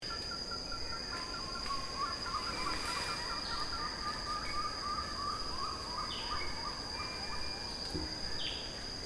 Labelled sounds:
Red-billed Dwarf Hornbill (Lophoceros camurus)
- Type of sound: song
- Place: Mbam et Djerem National Park, WCS research station for Chimpanzee studies, main camp, Cameroon
- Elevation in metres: 750
- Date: 2019-03-04 18:00
- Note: Same male as XC467992 but one minute later